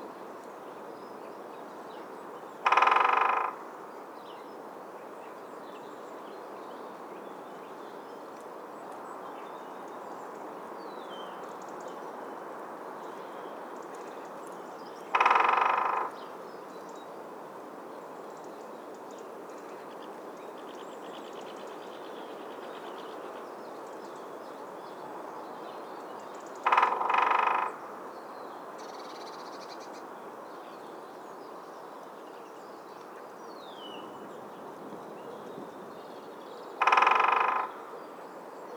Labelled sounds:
Great Spotted Woodpecker (Dendrocopos major)
- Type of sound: drumming